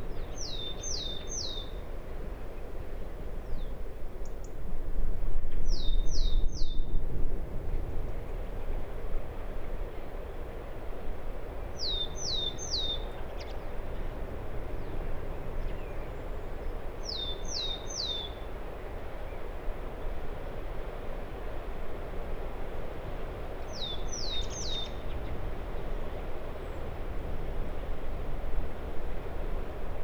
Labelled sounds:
Willow Tit (Poecile montanus)
- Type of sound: song